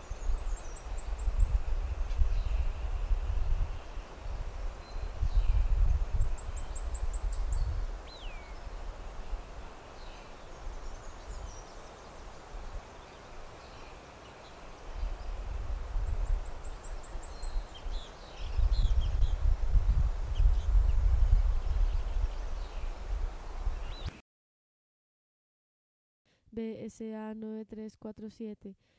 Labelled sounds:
Fawn-breasted Tanager (Pipraeidea melanonota)